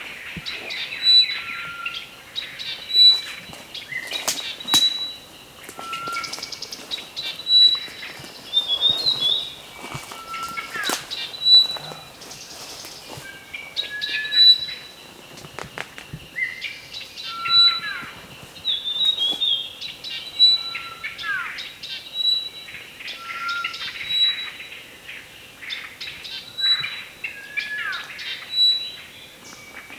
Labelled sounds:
Jameson's Wattle-eye (Platysteira jamesoni)
- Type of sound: song
- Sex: male
- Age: adult
- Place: Kakamega Forest Reserve, Kenya
- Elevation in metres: 1600
- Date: 2023-06-05 07:30